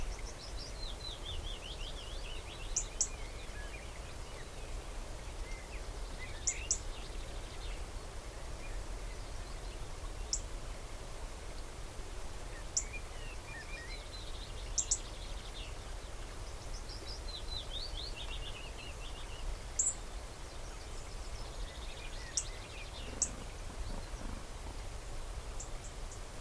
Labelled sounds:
Hawfinch (Coccothraustes coccothraustes)
- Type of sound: call
- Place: Derrynafinnia, County Cork, Ireland
- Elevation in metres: 0
- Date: 2021-06-01 7:00